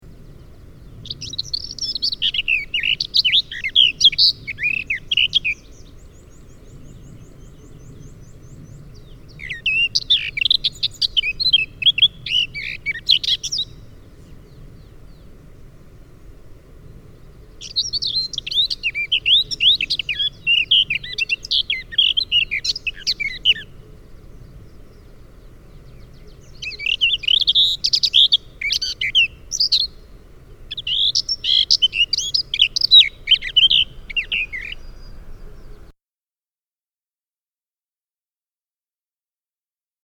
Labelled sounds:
Garden Warbler (Sylvia borin)
- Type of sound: song
- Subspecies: borin
- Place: FR 65 Montée au Hautacam, 1000m, France
- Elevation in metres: 1000
- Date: 2010-07-04